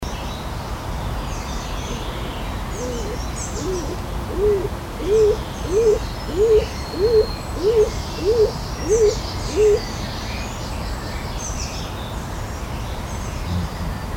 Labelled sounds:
Stock Dove (Columba oenas)
- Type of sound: song
- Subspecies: oenas
- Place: Fairyhill, Denmark
- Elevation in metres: 40
- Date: 2023-06-13 07:44